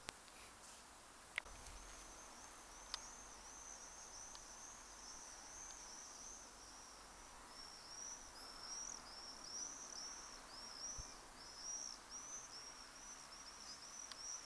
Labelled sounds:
Common Swift (Apus apus)